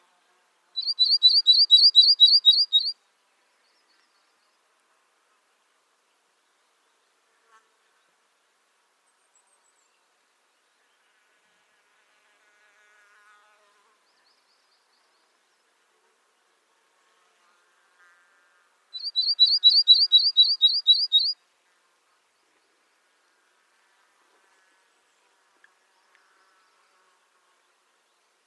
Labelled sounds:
Rosy Pipit (Anthus roseatus)
- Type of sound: song
- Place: Wuyi Shan, Jiangxi, China
- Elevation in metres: 2100
- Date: 2002-06-09 08:30
- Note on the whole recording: An isolated breeding population at the top of Wu Yi Shan. Grassland with scattered shrubs and rocks